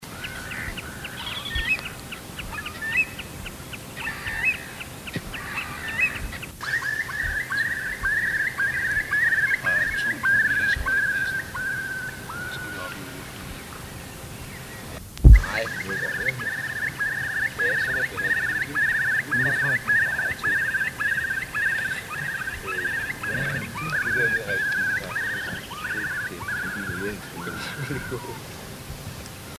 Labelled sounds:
Eurasian Curlew (Numenius arquata)
- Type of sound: call, song
- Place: Akio, Finland
- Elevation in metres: 2
- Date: 1982-06-29
- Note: Ref. tape B 233-237